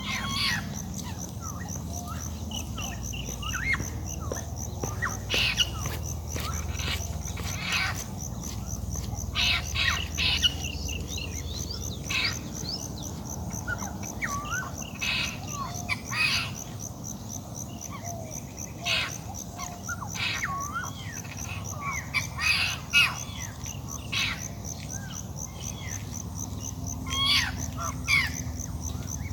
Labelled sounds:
Little Friarbird (Philemon citreogularis)
- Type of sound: song